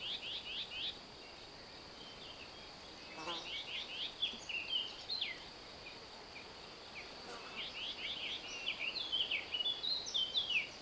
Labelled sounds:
Common Whitethroat (Curruca communis)